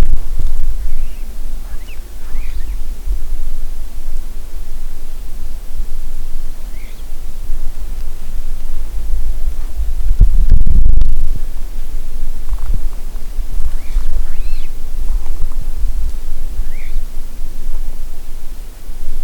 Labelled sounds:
Dwarf Jay (Cyanolyca nanus)
- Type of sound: call